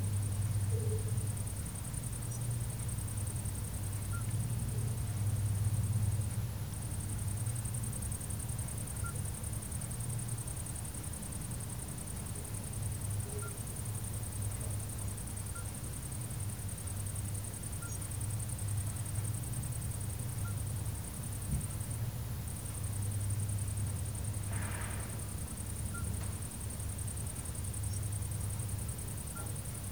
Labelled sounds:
Spotted Flycatcher (Muscicapa striata)
- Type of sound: nocturnal flight call
- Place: Lasseubetat, Pyrénées-Atlantiques, Nouvelle-Aquitaine, France
- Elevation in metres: 300
- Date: 2021-08-11 23:29
- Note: Calls at 0:02 ; 0:17 ; 0:27